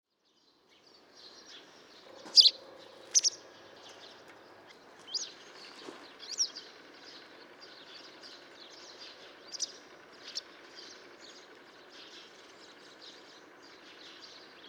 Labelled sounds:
White Wagtail (Motacilla alba)
- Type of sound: call
- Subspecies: personata
- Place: Babolsar, Mazandaran Province, Iran
- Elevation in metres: -20
- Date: 2017-04-17 06:55